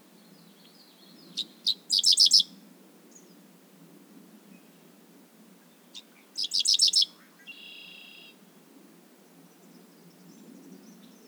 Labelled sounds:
Dickcissel (Spiza americana)
- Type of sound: song